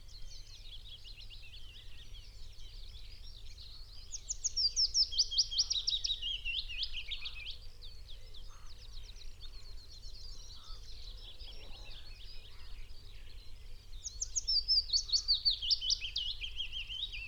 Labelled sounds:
Willow Warbler (Phylloscopus trochilus)
- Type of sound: song